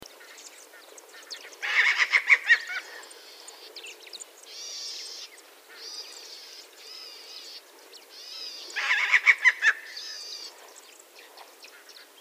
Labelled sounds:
Mountain Caracara (Phalcoboenus megalopterus)
- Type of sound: call
- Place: Ondores, Junin, Peru
- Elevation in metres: 3900
- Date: 2009-11-19 08:00
- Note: display? calls from an adult perched at the top of a cliff